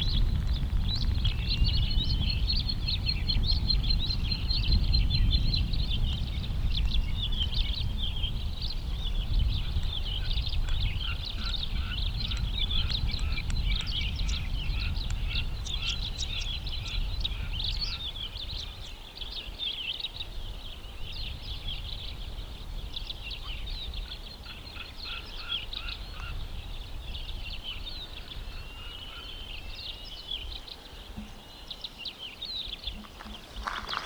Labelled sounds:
Melodious Lark (Mirafra cheniana)